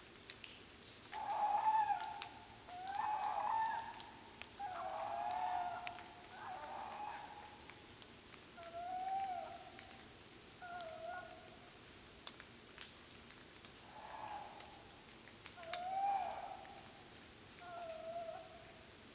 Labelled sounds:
Tawny Owl (Strix aluco)